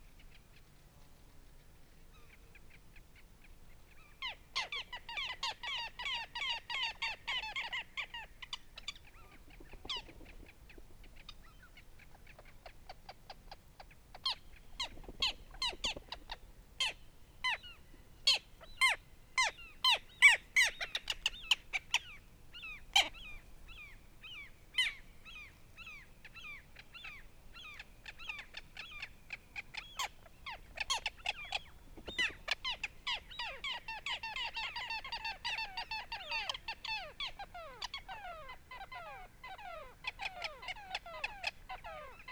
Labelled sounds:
Little Gull (Hydrocoloeus minutus)